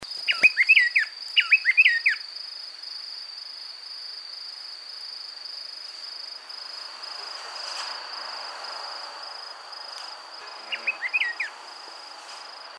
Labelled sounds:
Bar-winged Wood Wren (Henicorhina leucoptera)
- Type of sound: song
- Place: Alto Nieva, San Martin dept, Peru
- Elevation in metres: 1900
- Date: 2013-06-28 17:30